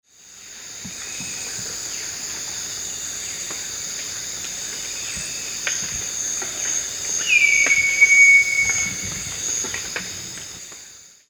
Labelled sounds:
Slate-colored Hawk (Buteogallus schistaceus)
- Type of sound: call
- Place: Orellana: Laguna Añangu ('Napo Wildlife Center'), s-bank Río Napo, Ecuador
- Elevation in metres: 230
- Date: 1995-07-15 08:20